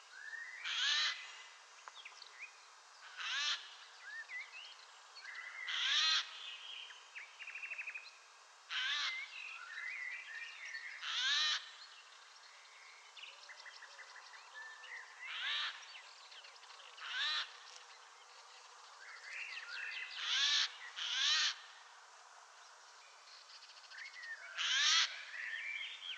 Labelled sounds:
Eurasian Jay (Garrulus glandarius)
- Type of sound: call
- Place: Verona (near Nesente), Province of Verona, Veneto, Italy
- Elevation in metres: 240
- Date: 2013-04-14 09:00